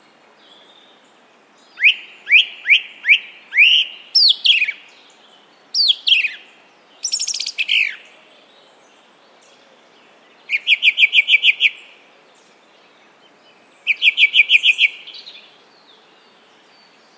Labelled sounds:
Song Thrush (Turdus philomelos)
- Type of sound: song